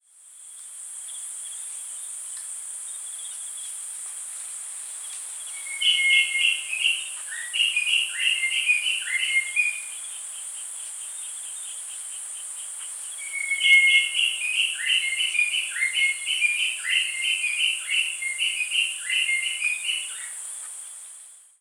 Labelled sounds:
Rusty-breasted Wren-Babbler (Gypsophila rufipectus)
- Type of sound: song
- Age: adult
- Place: Silahi Sabungan, Kabupaten Dairi, Sumatera Utara, Indonesia
- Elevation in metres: 1700
- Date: 2019-09-15 10:00